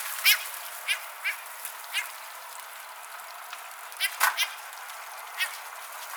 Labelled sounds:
Heermann's Gull (Larus heermanni)
- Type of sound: call, flight call
- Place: Topolobampo, Ahome, Sinaloa, Mexico
- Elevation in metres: 40
- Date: 2020-01-09 09:00